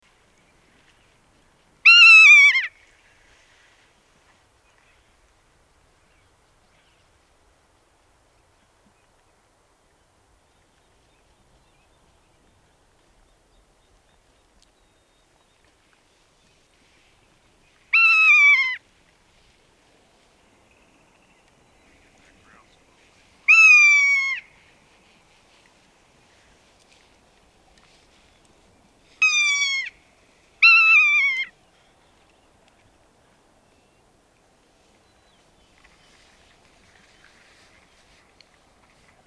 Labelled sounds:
Rough-legged Buzzard (Buteo lagopus)
- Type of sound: call
- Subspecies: sanctijohannis
- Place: Barrel Hill, Teller Highway, Nome Census Area, Alaska, United States
- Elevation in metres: 360
- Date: 2013-06-03 12:45